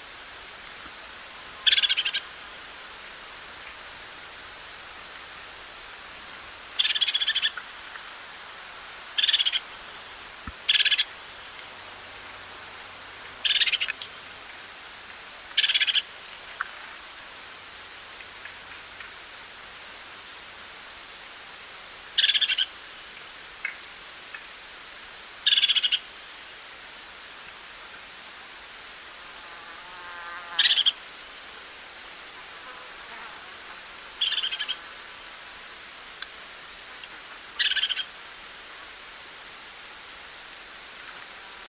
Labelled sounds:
African Blue Tit (Cyanistes teneriffae)
- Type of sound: call